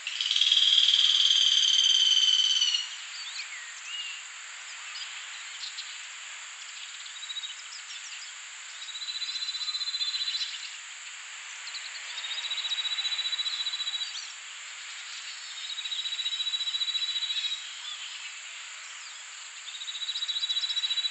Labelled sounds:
Asian Brown Flycatcher (Muscicapa dauurica)
- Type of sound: subsong